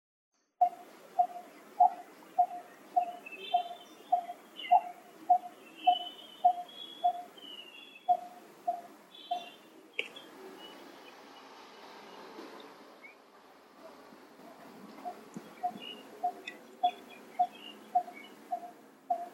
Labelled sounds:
Coppersmith Barbet (Psilopogon haemacephalus)
- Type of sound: song
- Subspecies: haemacephalus
- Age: adult, juvenile
- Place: Payyavoor, Kannur, Kerala, India
- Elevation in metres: 80
- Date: 2024-03-02 14:30